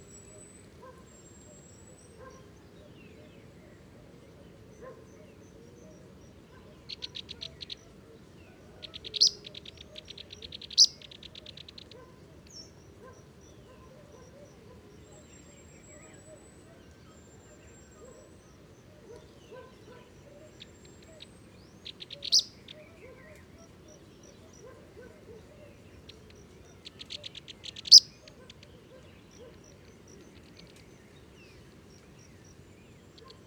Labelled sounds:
Mouse-colored Tyrannulet (Phaeomyias murina)